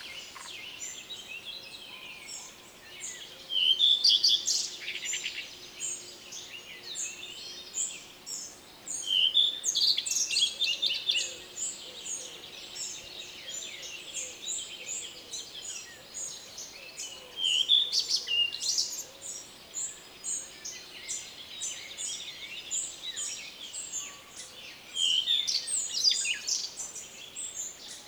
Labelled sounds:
Common Redstart (Phoenicurus phoenicurus)
- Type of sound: song